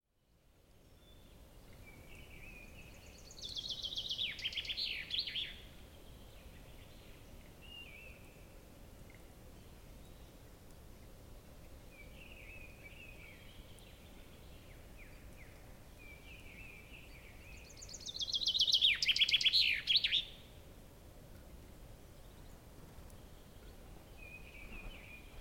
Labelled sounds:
Common Chaffinch (Fringilla coelebs)
- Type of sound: call, song
- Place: Stor-Elvdal, Hedmark, Norway
- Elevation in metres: 750
- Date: 2018-04-24 07:00